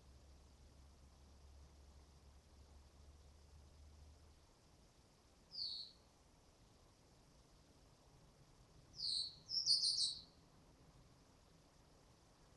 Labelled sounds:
Blue Whistling Thrush (Myophonus caeruleus)
- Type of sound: call